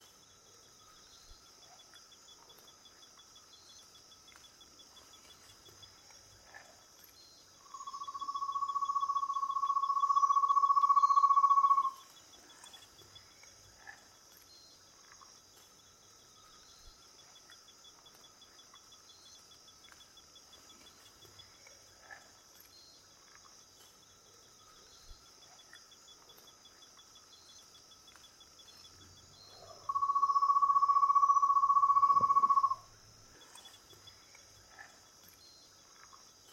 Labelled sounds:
Buff-fronted Owl (Aegolius harrisii)
- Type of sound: song
- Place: Meruoca, Meruoca, State of Ceará, Brazil
- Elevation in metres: 650
- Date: 2014-03-22 11:30